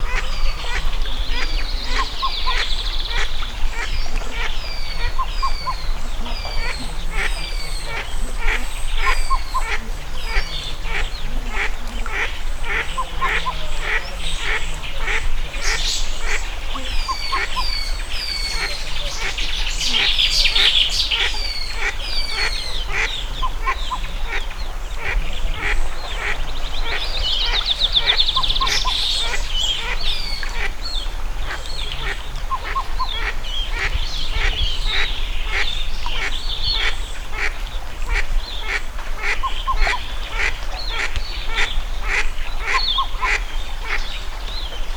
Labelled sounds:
Meller's Duck (Anas melleri)
- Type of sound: call
- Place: Bemanevika, Bealanana District, Mahajanga Province, Madagascar
- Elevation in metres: 1600
- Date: 2020-12-03 06:55